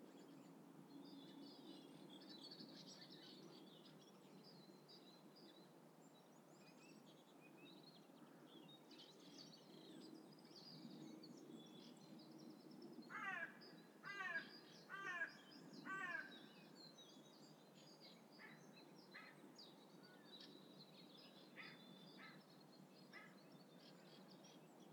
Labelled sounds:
Carrion Crow (Corvus corone)